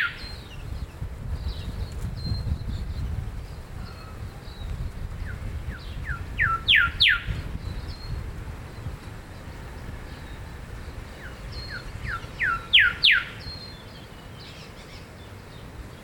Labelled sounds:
Australian Golden Whistler (Pachycephala pectoralis)